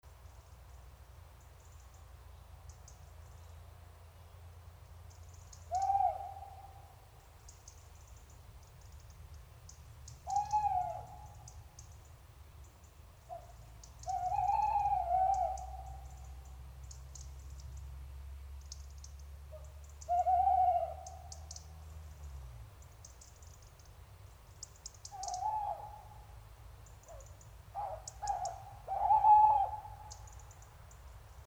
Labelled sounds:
Tawny Owl (Strix aluco)
- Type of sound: flight call, song
- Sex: female, male
- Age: adult
- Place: Córdoba, Córdoba, Andalucía, Spain
- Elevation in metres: 550
- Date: 2019-11-01
- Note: Pareja territorial en un parque periurbano. En concreto habitan una zona poblada de altos pinos que crean un ambiente oscuro y umbrío